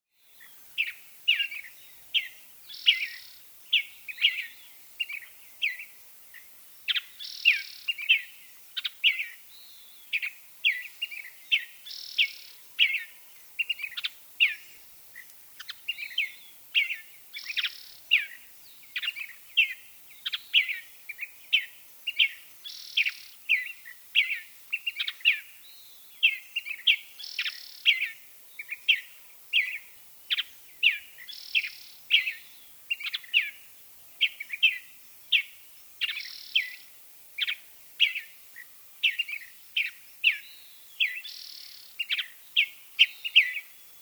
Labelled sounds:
Western Bluebird (Sialia mexicana)
- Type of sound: dawn song
- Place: Kitchen Creek Rd (north section) Cleveland National Forest, San Diego Co, California, United States
- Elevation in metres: 1600
- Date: 2021-05-13 05:08
- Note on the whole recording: one perched on tree